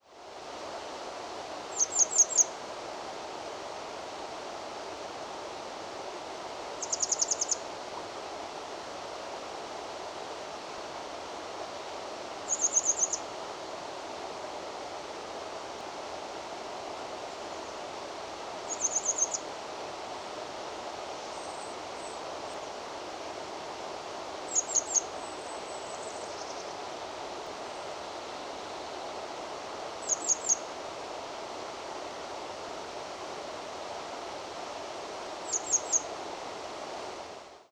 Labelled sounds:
Grey Wagtail (Motacilla cinerea)
- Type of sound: song
- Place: Baggböle, Umeå, Västerbottens län, Sweden
- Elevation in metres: 10
- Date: 2019-04-15 07:30